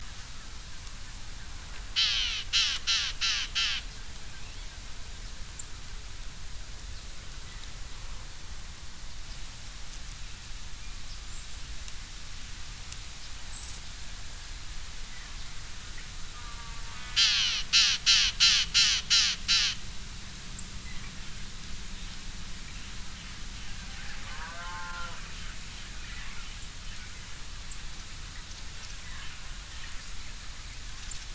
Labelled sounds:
Purplish-backed Jay (Cyanocorax beecheii)
- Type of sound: call
- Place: La Noria Road, Sinaloa, Mexico
- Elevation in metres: 0
- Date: 2002-04-05 07:30
- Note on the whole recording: ID certainty 100%. (Archiv. tape 146 side B track 42 seq. A)